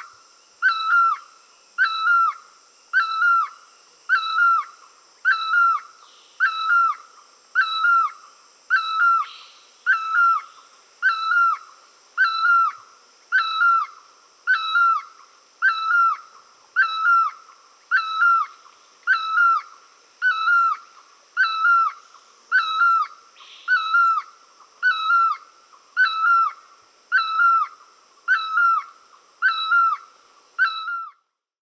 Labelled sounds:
Great Barbet (Psilopogon virens)
- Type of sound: song